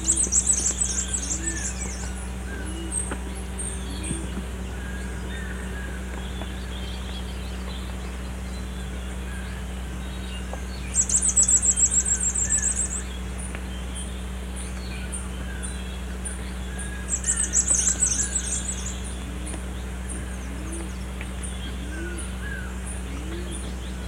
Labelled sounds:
Blue-capped Tanager (Sporathraupis cyanocephala)
- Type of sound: song